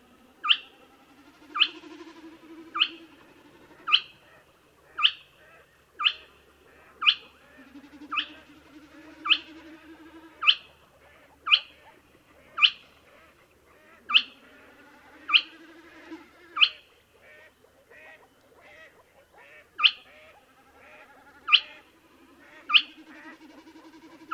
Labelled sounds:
Spotted Crake (Porzana porzana)
- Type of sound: song